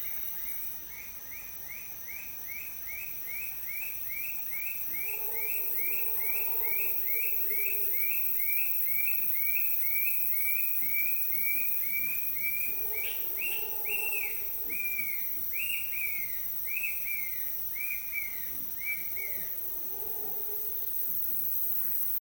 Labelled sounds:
Black-breasted Puffbird (Notharchus pectoralis)
- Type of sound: song